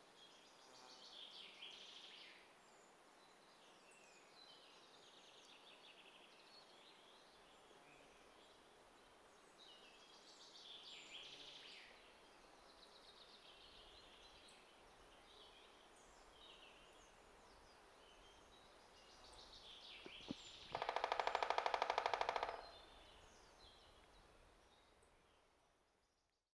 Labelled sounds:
Eurasian Three-toed Woodpecker (Picoides tridactylus)
- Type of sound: drumming